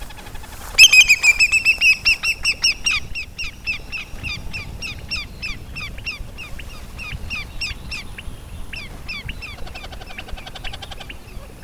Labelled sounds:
Greater Yellowlegs (Tringa melanoleuca)
- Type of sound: flight call
- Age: adult
- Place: Goiânia, Goiânia, Goiás, Brazil
- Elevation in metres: 800
- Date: 2022-02-27 06:30